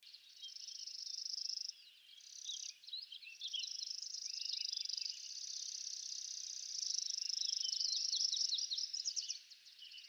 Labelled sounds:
Chipping Sparrow (Spizella passerina)
- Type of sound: song
- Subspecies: arizonae
- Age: adult
- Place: Provo River Valley, Wasatch County, Utah, United States
- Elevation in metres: 2400
- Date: 2018-06-16 04:31
- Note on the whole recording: two or three birds singing at dawn from short, 8m conifers in a clearing at Shady Dell CG